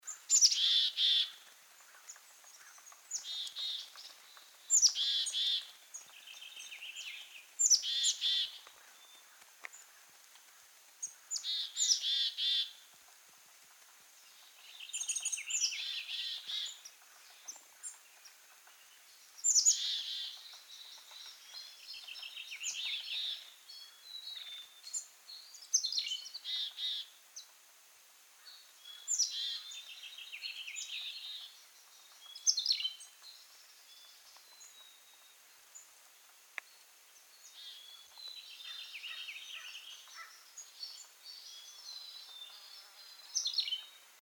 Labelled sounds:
Mountain Chickadee (Poecile gambeli)
- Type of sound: call
- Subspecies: baileyae
- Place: Middle Peak, San Diego, California, United States
- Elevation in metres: 1600
- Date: 2000-04-16
- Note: two types of call